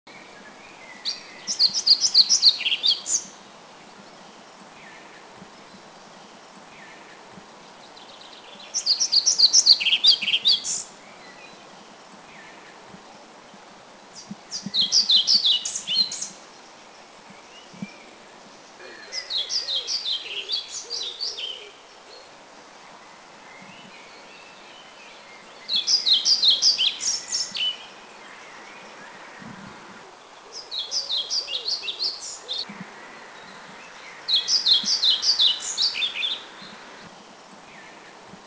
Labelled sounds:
European Pied Flycatcher (Ficedula hypoleuca)
- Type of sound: song
- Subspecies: hypoleuca
- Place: Viersel, Antwerp, Flanders, Belgium
- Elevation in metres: 10
- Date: 2010-05-15 08:00